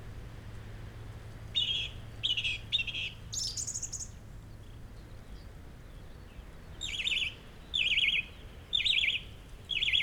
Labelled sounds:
Song Thrush (Turdus philomelos)
- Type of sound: song